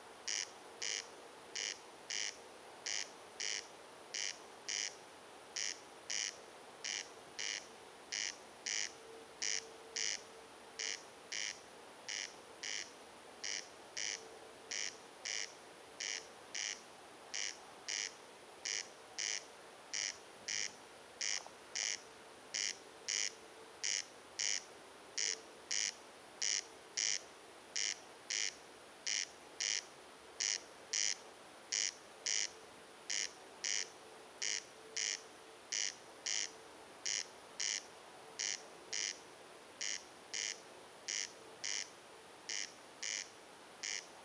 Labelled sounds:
Corn Crake (Crex crex)
- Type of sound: song